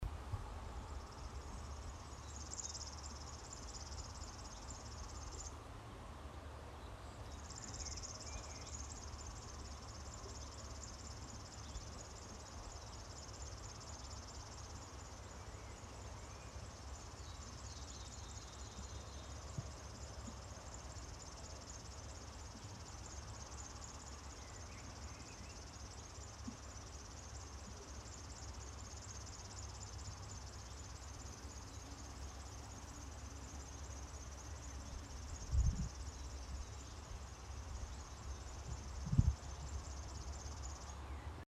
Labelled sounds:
River Warbler (Locustella fluviatilis)
- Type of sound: song
- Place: Ekolsunds slott, Sweden
- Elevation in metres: 20
- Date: 2021-05-29 12:11